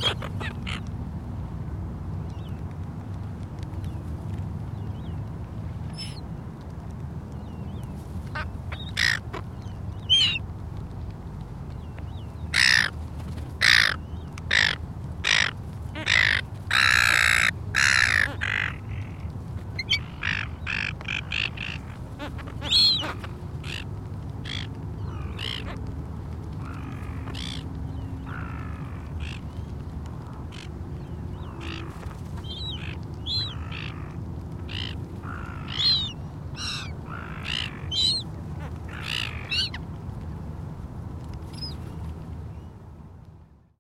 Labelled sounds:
Silver Gull (Chroicocephalus novaehollandiae)